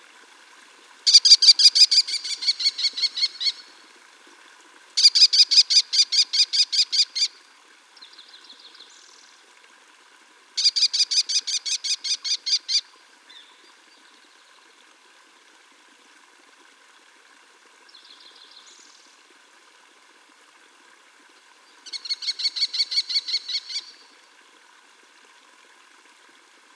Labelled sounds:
American Kestrel (Falco sparverius)
- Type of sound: call